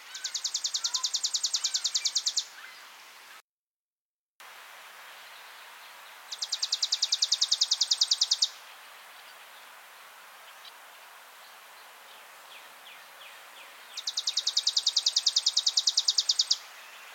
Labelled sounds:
Chipping Sparrow (Spizella passerina)
- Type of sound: song